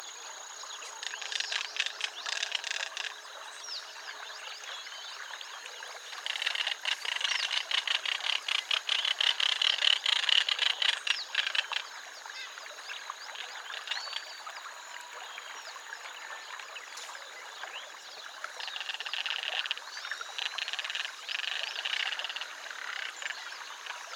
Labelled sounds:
Northern Crested Caracara (Caracara cheriway)
- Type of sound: call
- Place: Reyes Etla, Reyes Etla, Oaxaca, Mexico
- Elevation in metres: 1600
- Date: 2021-06-24 07:30
- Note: wildtronics mono amplified Tascam Dr05 a group of at least 20 birds